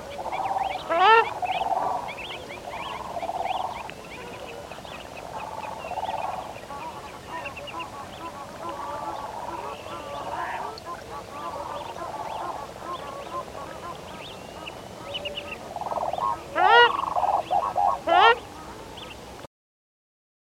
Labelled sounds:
Blue Crane (Grus paradisea)
- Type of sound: flight call